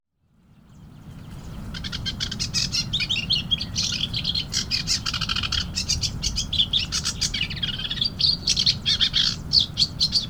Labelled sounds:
Sedge Warbler (Acrocephalus schoenobaenus)
- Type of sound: song
- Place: Parc Natural de s'Albufera de Mallorca (near Muro), Illes Balears, Illes Balears, Spain
- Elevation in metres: 4
- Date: 2024-04-10 08:16